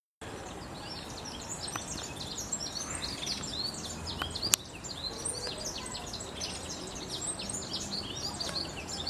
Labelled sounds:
Cape Canary (Serinus canicollis)
- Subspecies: canicollis
- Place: Gordon's Bay, South Africa
- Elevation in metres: 20
- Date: 2022-08-09 15:30